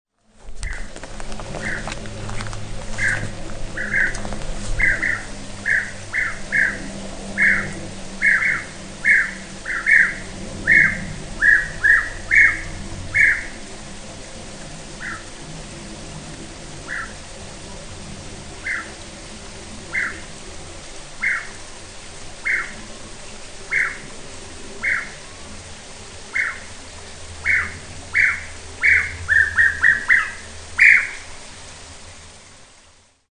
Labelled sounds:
Tawny-breasted Tinamou (Nothocercus julius)
- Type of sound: song
- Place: Tenerife, Valle del Cauca, Colombia
- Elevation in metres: 2800
- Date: 2019-10-04 08:00